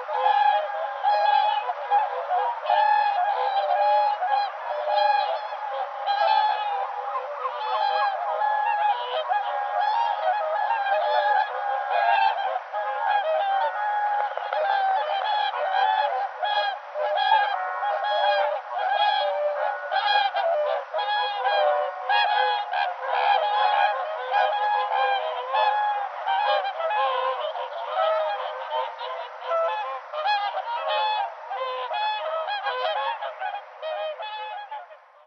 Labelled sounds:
Whooper Swan (Cygnus cygnus)
- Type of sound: call